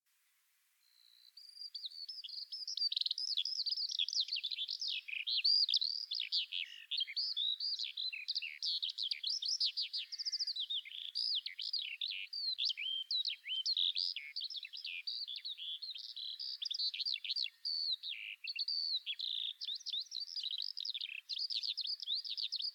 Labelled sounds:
Eurasian Skylark (Alauda arvensis)
- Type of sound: song
- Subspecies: arvensis
- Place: Menzingen ZG, Switzerland
- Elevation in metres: 830
- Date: 2010-05-22 09:00
- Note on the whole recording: first part of complete song flight